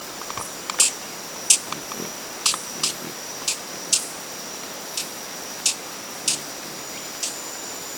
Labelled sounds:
Blue-fronted Lancebill (Doryfera johannae)
- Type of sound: call
- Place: Madre de Dios, Cordillera de Pantiacolla, Peru
- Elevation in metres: 550
- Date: 2014-11-02 12:30
- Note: Bird flew in to feed from yellow rubiaceous bush in mid-story while I was trying to record something else